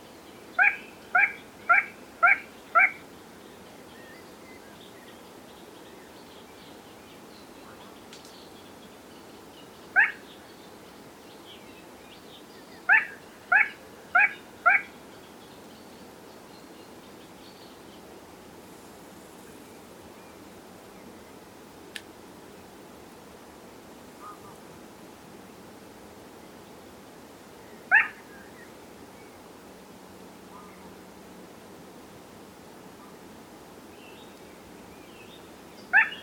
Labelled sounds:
Little Crake (Zapornia parva)
- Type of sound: song